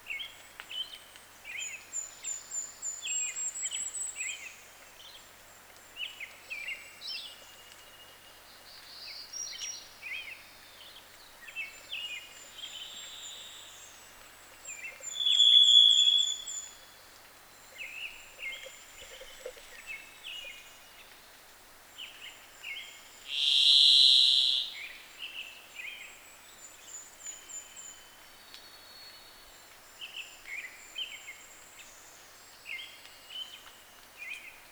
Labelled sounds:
Varied Thrush (Ixoreus naevius)
- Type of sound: song